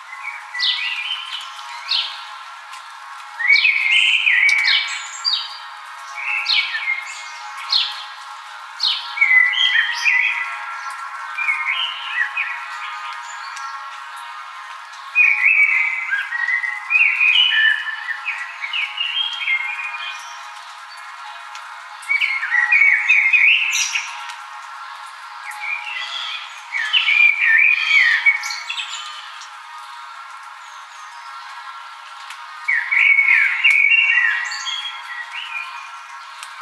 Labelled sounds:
Common Blackbird (Turdus merula)
- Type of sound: song